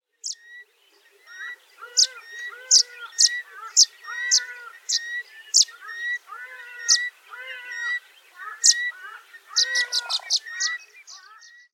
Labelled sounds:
Scaly-feathered Weaver (Sporopipes squamifrons)
- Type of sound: call
- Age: adult
- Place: Ditsobotla Local Municipality (near Dupperspos), Southern DC, North West, South Africa
- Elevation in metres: 1400
- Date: 2021-10-23 06:00
- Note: Calling from small bushy plant in an otherwise open, grassy area. Wind noise reduced